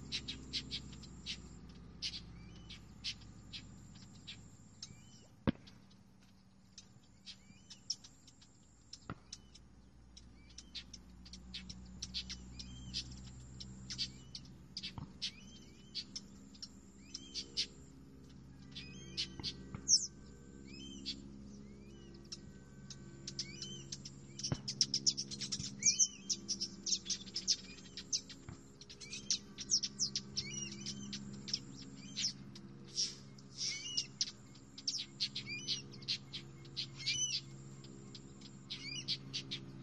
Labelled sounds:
Black-headed Weaver (Ploceus melanocephalus)